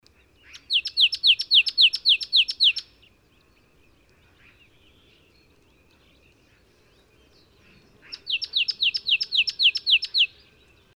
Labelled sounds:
Great Tit (Parus major)
- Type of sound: song
- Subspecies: bokharensis
- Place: Kocsu, Kazakhstan
- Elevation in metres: 228
- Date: 2011-04-07 10:26